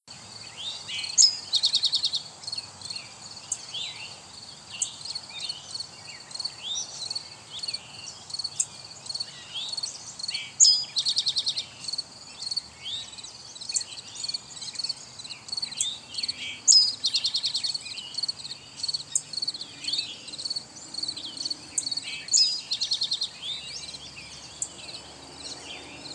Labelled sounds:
Eastern Towhee (Pipilo erythrophthalmus)
- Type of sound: song
- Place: Millbury, Worcester, Massachusetts, United States
- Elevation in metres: 130
- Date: 2013-06-22 04:30
- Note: Recorded before sunrise. Should note all Eastern Towhees within .15 miles were singing similar songs. Believe the chip note that is being heard is of the Field Sparrow